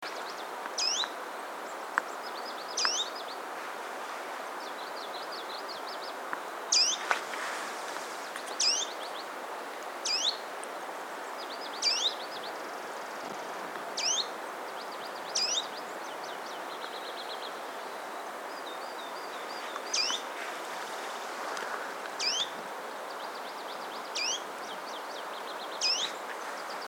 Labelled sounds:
Pallas's Leaf Warbler (Phylloscopus proregulus)
- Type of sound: call
- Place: Solnechnyy rayon, Khabarovsk Krai, Russian Federation
- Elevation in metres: 380
- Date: 2013-06-11 14:00